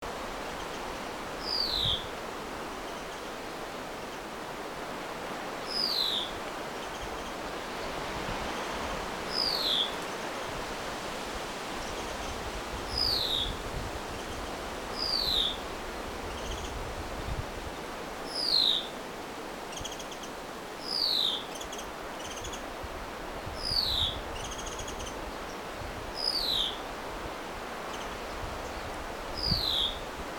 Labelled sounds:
Apapane (Himatione sanguinea)
- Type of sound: call
- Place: Koke'e area, Kaua'i, Hawaii, United States
- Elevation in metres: 1200
- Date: 2010-06-10 09:30
- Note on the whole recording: I cut some of the hiss (wind noise) out of this recording with a filter (<800Hz)